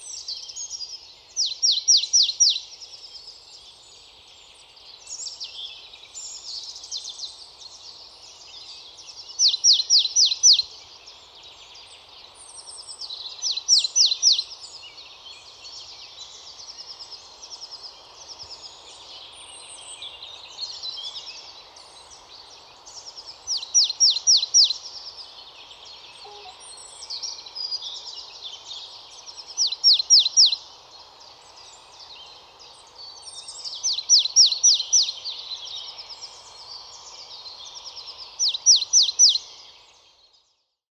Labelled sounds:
Marsh Tit (Poecile palustris)
- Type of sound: song